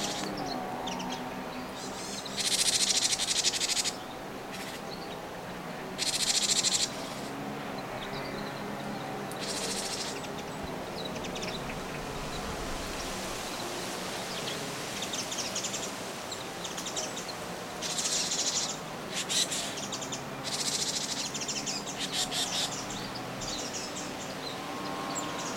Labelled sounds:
Japanese Tit (Parus minor)
- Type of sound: call